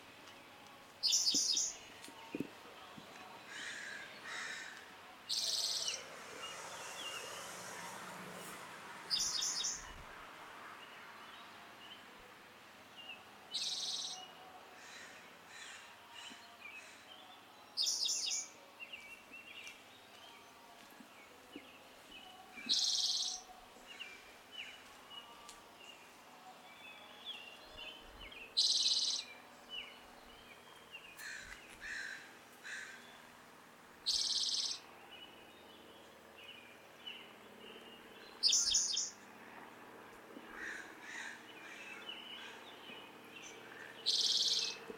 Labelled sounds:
Spotted Towhee (Pipilo maculatus)
- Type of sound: song
- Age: adult
- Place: Aaron Webster (June 1959 - November 17, 2001) memorial (near Vancouver), Metro Vancouver, British Columbia, Canada
- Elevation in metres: 10
- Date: 2022-07-12 18:55